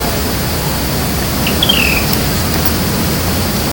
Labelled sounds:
Pearly-vented Tody-Tyrant (Hemitriccus margaritaceiventer)
- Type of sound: call
- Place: Capital, Misiones Province, Argentina
- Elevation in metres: 120
- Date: 2014-07-20 09:00
- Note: Es mi primera participacion. esta grabacion fue realizada en la Localidad de Garupa Misiones Argentina. Necesito saber a que ave pertenece el audio que logre registrar. gracias